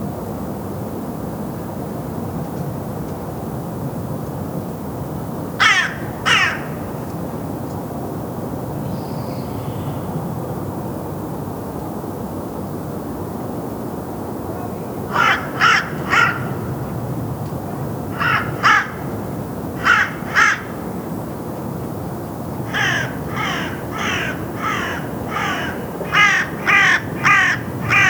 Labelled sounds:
Carrion Crow (Corvus corone)
- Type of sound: call, flight call
- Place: Ida Gerhard, Netherlands
- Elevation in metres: 10
- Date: 2020-10-16 07:42